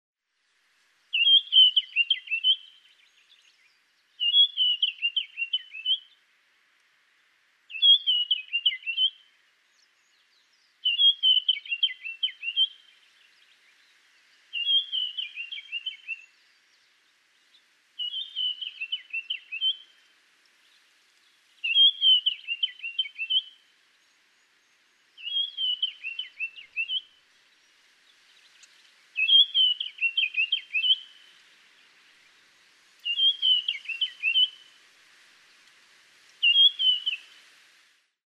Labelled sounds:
White-browed Scrub Robin (Cercotrichas leucophrys)
- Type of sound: song
- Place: Mkhuze Game Reserve, Kwazulu-Natal, South Africa
- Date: 2014-11-04 12:00